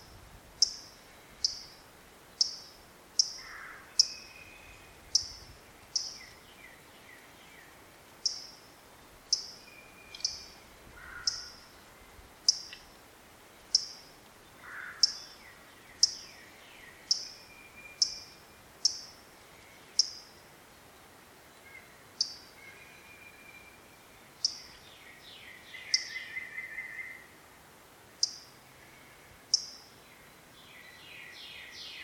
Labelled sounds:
Louisiana Waterthrush (Parkesia motacilla)
- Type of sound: alarm call